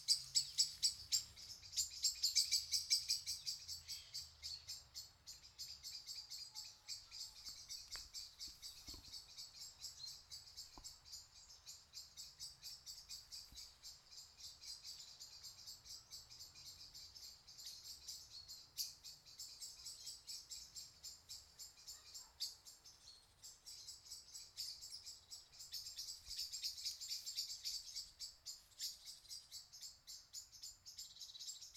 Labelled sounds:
Common Blackbird (Turdus merula)
- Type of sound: alarm call